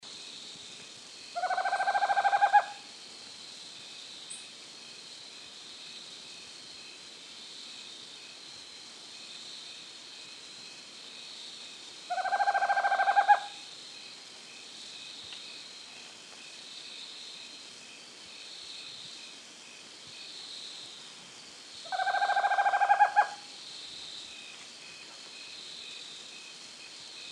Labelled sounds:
Tropical Screech Owl (Megascops choliba)
- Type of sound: song
- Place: Rio Sucuriú, Três Lagoas, Mato Grosso do Sul, Brazil
- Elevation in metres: 290
- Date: 2019-07-21 21:30